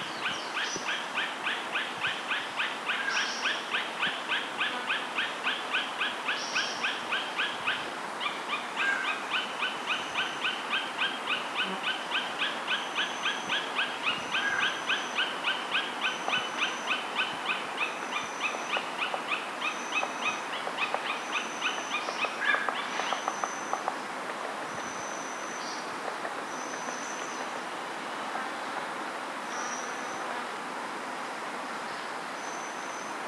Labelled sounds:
Plain-winged Woodcreeper (Dendrocincla turdina)